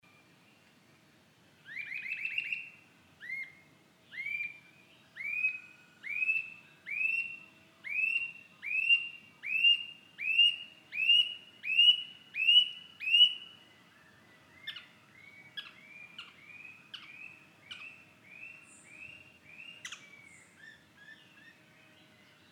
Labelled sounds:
Grey-hooded Attila (Attila rufus)
- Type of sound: call, song
- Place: Rio Preto, Itanhaém, São Paulo, Brazil
- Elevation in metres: 20
- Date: 2016-09-09 10:00